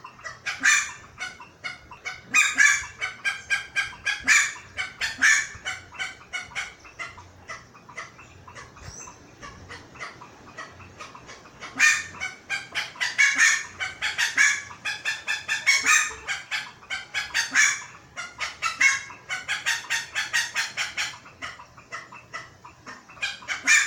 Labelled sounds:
Grey-cowled Wood Rail (Aramides cajaneus)
- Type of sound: call